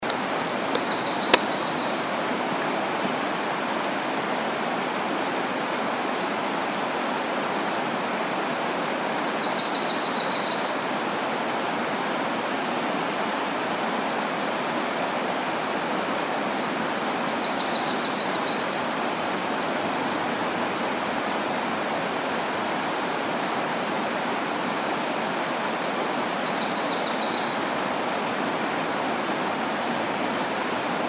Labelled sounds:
Wilson's Warbler (Cardellina pusilla)
- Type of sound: song
- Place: Ashford, Pierce County, Washington, United States
- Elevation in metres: 650
- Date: 2018-06-03 08:00